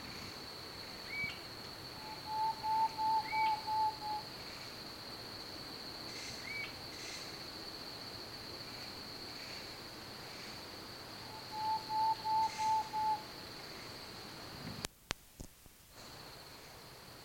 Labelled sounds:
Thrush-like Antpitta (Myrmothera campanisona)
- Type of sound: song